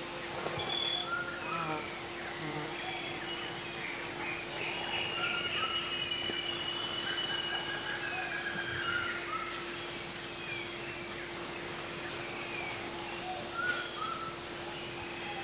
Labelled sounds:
Large-headed Flatbill (Ramphotrigon megacephalum)
- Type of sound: call